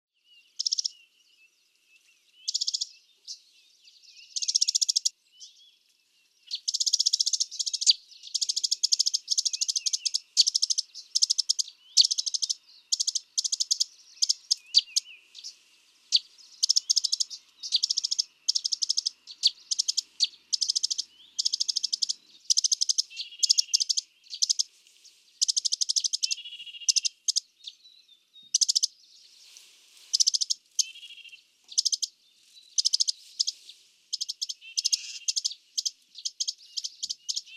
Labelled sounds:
Rufous-breasted Accentor (Prunella strophiata)
- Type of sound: call
- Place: Beishan National Forest Park, Qinghai, China
- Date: 2019-07-06 06:30